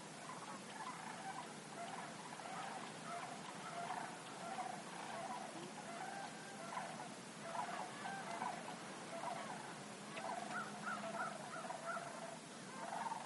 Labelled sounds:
Sandhill Crane (Antigone canadensis)
- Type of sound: call